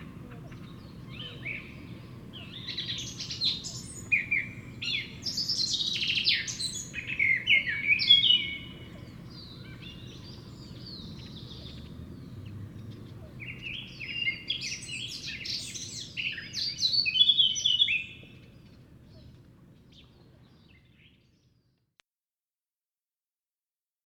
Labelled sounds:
Eurasian Blackcap (Sylvia atricapilla)
- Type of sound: song